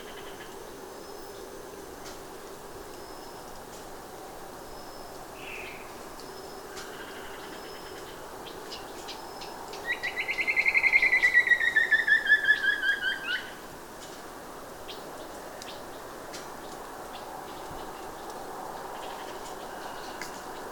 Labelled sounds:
Ivory-billed Woodcreeper (Xiphorhynchus flavigaster)
- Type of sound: song